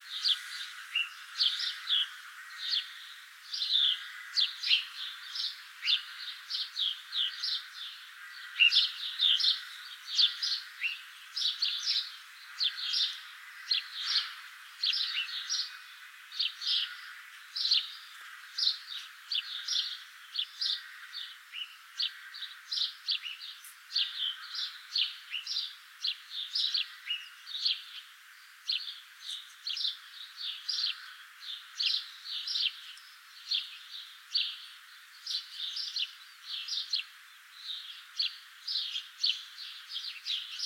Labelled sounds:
House Sparrow (Passer domesticus)
- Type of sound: call, song
- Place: Augsburg, Vogelmauer 13, Germany
- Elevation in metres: 480
- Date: 2015-03-20 12:00
- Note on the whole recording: In my backhouse - neighberhoods garden -- Fringilla coelebs = 'rain call + call'